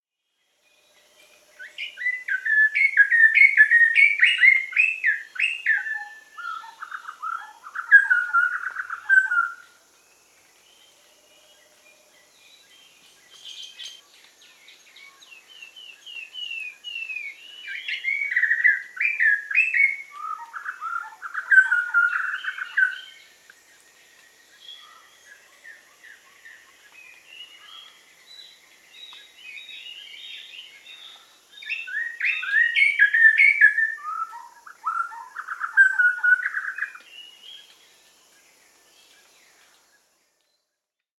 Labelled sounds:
White-crowned Shama (Copsychus stricklandii)
- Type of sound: song
- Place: Belian Camp, Maliau Basin, Sabah, Malaysia
- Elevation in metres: 220
- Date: 2015-07-29 08:00
- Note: Song including mimicry of Rufous-tailed Tailorbird (Orthotomus sericeus)